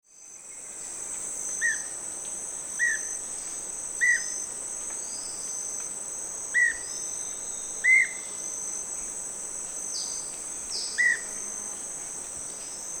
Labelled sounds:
White-fronted Manakin (Lepidothrix serena)
- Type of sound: call
- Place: Mana, piste ONF Dégrad Florian, French Guiana
- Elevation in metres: 20
- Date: 2010-09-02